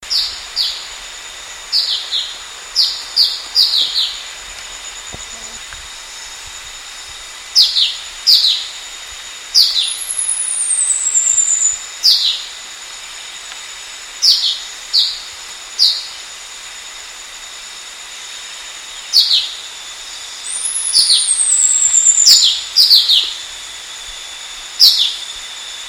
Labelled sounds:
Scaly-crowned Babbler (Malacopteron cinereum)
- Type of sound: call, song
- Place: Trail to Krung Ching Waterfall, Khao Luang National Park, Thailand
- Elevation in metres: 30
- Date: 2016-02-27 09:30